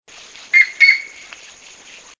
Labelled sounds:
Buff-necked Ibis (Theristicus caudatus)
- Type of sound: song
- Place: Colombia Casa del Sol Naciente, San Agustin, Huila, Colombia
- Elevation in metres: 200
- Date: 2011-05-22 08:00